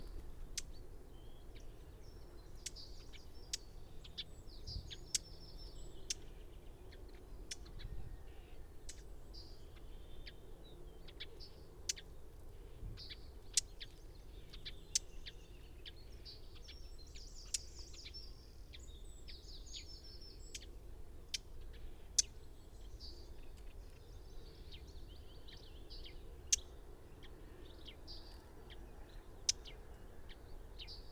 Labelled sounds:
Lesser Whitethroat (Curruca curruca)
- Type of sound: call, song
- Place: Ryedale District (near West Lutton), North Yorkshire, England, United Kingdom
- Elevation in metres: 100
- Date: 2016-05-01 07:59